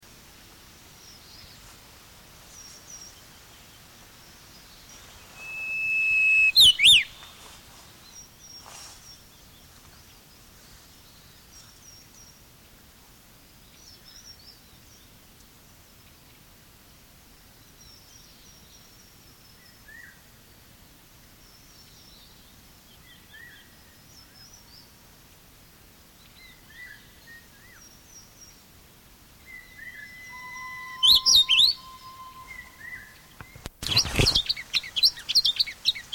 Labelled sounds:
Brown-flanked Bush Warbler (Horornis fortipes)
- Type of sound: song
- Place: Darjeeling, West Benghal, India
- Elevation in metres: 2100
- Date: 2003-04-16 09:30